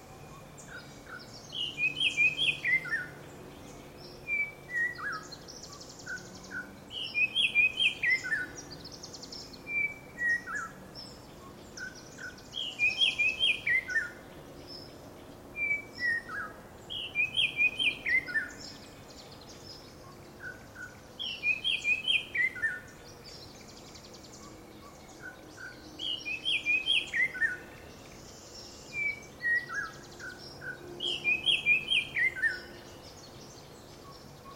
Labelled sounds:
Rüppell's Robin-Chat (Cossypha semirufa)
- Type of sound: song